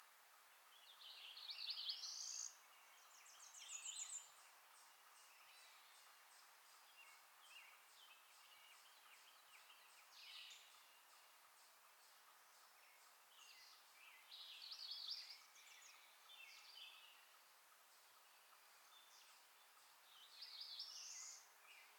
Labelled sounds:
Cerulean Warbler (Setophaga cerulea)
- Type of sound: song
- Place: Frick Park (near Pittsburgh), Allegheny County, Pennsylvania, United States
- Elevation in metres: 340
- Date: 2020-05-12 10:00